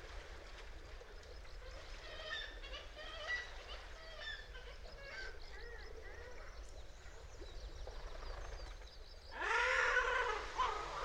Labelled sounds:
Common Murre (Uria aalge)
- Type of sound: call